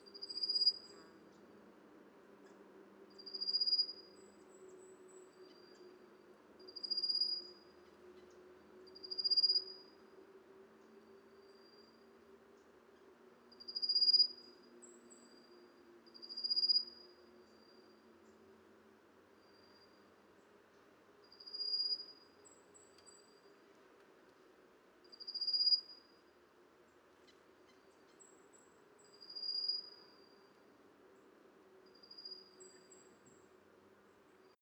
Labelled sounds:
Rufous-faced Warbler (Abroscopus albogularis)
- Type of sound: song